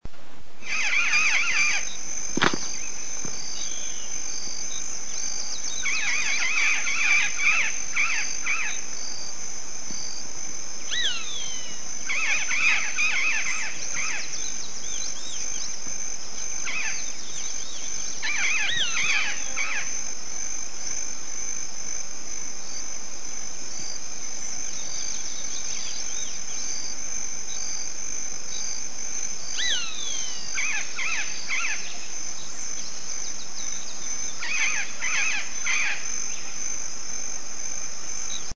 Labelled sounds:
Yellow-faced Parrot (Alipiopsitta xanthops)
- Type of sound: call, song
- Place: Boa Esperança dam, Guadalupe, Piauí State, Brazil
- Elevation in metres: 180
- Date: 2005-03-02 05:30
- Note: four individuals, on the top of a dry tree, on the edge of a cerrado area, close to the dam lake